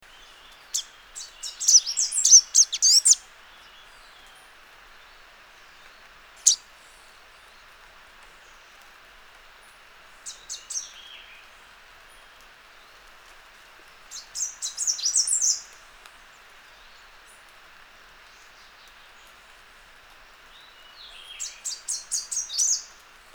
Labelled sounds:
Chestnut-capped Warbler (Basileuterus delattrii)
- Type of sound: call, song
- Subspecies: mesochrysus
- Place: Estación Biológica Las Cruces, San Vito de Coto Brus, Puntarenas, Costa Rica
- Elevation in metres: 1300
- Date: 2011-02-08 08:15